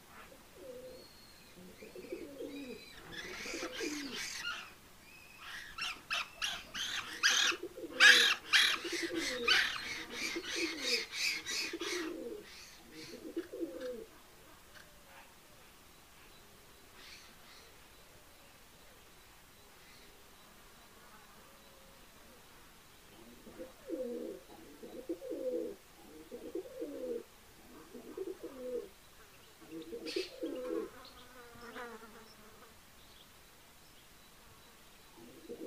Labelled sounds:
Lesser Kestrel (Falco naumanni)